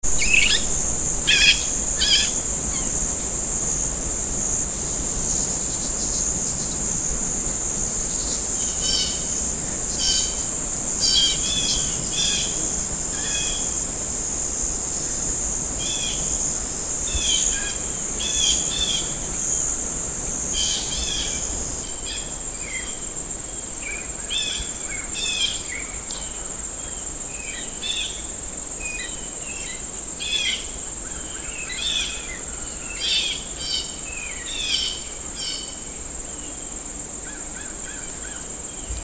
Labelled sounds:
Blue Jay (Cyanocitta cristata)
- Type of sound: call
- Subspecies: cristata
- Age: juvenile
- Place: Knoxville, Tennessee, United States
- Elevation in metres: 100
- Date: 2010-08-10
- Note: Juvenile sounding bird with adults